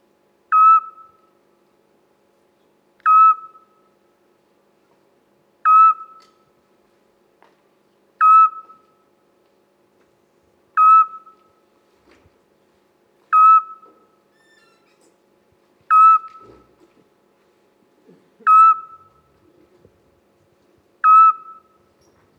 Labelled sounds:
Eurasian Scops Owl (Otus scops)
- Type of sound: song